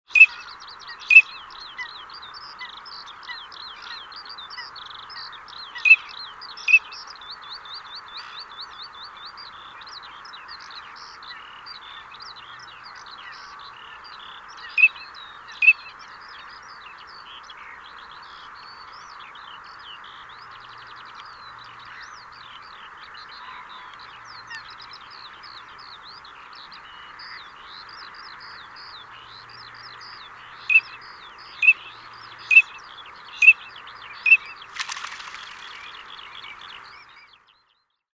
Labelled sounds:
Eurasian Teal (Anas crecca)
- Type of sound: song
- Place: powiat grodziski, Mazowieckie, Poland
- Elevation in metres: 110
- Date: 2021-04-05 07:00